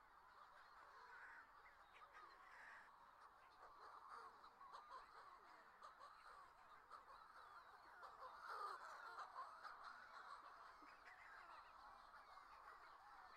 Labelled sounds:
Manx Shearwater (Puffinus puffinus)
- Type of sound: call